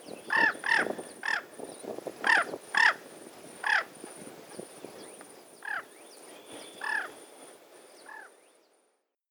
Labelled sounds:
Fan-tailed Raven (Corvus rhipidurus)
- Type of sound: call
- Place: Dhofar Governorate, Oman
- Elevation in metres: 700
- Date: 2021-11-08 16:30